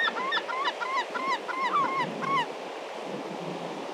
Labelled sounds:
American Herring Gull (Larus smithsonianus)
- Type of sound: call
- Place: Plymouth Beach, Plymouth, Plymouth County, Massachusetts, United States
- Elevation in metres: 0
- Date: 2010-07-21
- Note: Cut off, missed first half second or so